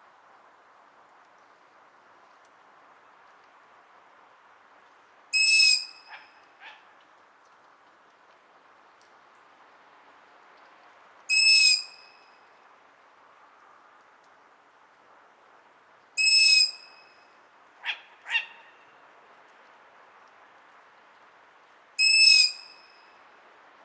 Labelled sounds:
Long-eared Owl (Asio otus)